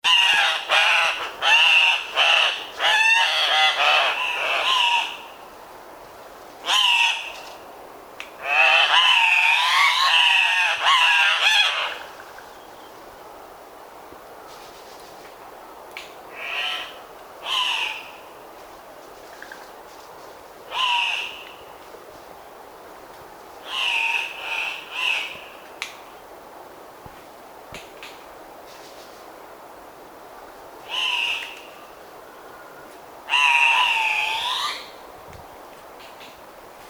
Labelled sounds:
Andean Cock-of-the-rock (Rupicola peruvianus)
- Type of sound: call
- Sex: male
- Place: Downhill from Tandayapa Bird Lodge, Pichincha, Ecuador
- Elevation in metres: 1800
- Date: 2017-11-15 16:30
- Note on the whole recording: Lek of probably 5-12 males displaying from 30-60ft away. Same individuals as XC397321 and XC397322